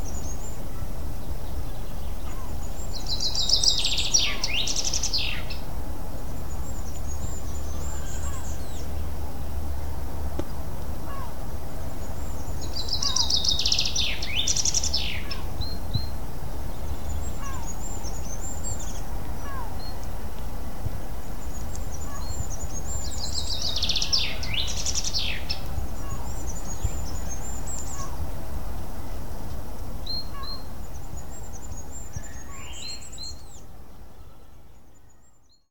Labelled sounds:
Common Chaffinch (Fringilla coelebs)
- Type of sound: song